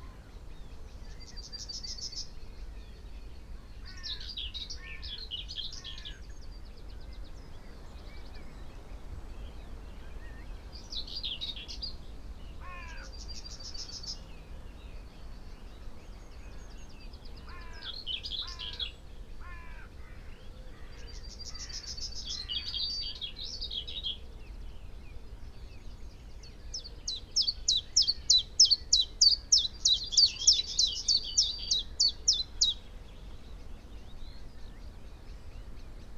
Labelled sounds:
Common Chiffchaff (Phylloscopus collybita)